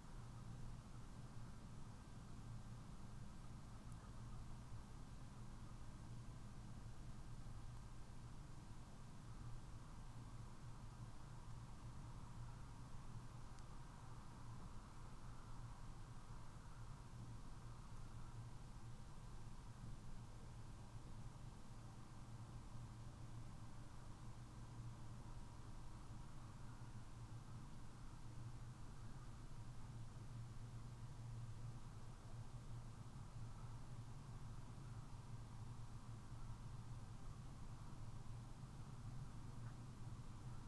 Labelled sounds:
Tawny Owl (Strix aluco)
- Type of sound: call